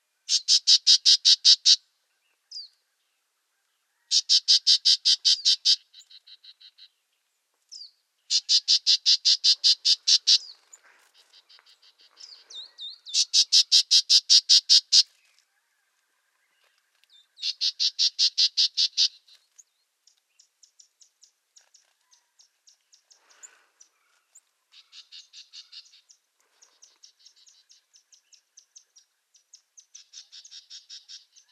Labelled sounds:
Black-tailed Gnatcatcher (Polioptila melanura)